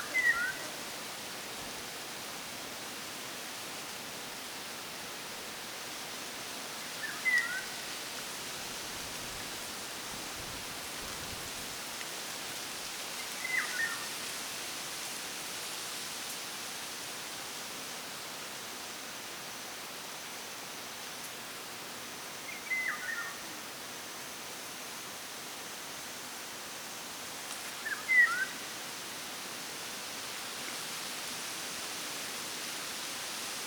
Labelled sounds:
Eurasian Golden Oriole (Oriolus oriolus)
- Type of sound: song